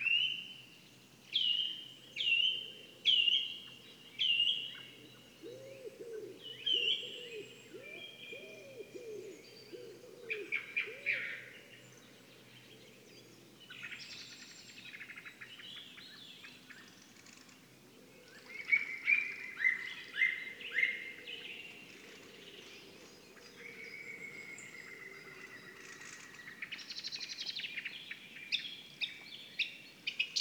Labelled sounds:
Song Thrush (Turdus philomelos)
- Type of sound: song